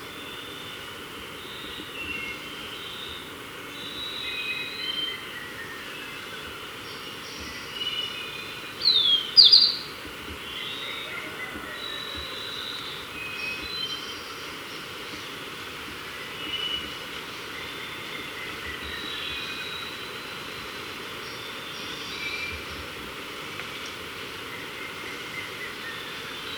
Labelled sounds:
Golden-faced Tyrannulet (Zimmerius chrysops)
- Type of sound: dawn song